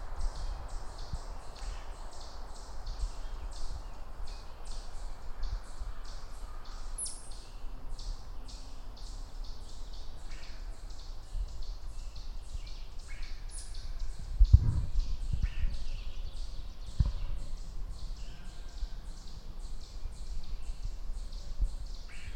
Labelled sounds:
Red-headed Woodpecker (Melanerpes erythrocephalus)
- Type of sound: call